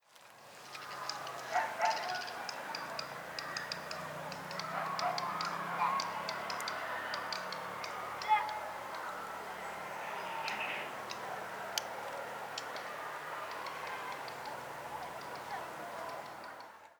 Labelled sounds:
Black Redstart (Phoenicurus ochruros)
- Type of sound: call
- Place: Centre de Camping, Ain Soltane, Ghardimaou, Gouvernorat de Jendouba, Tunisia
- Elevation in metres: 750
- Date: 2015-11-13 17:30
- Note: 2 birds chasing each other. High-pass filter (1000Hz, 6dB)